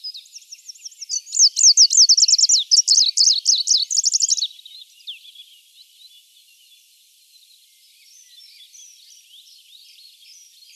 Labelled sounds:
Greenish Warbler (Phylloscopus trochiloides)
- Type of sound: song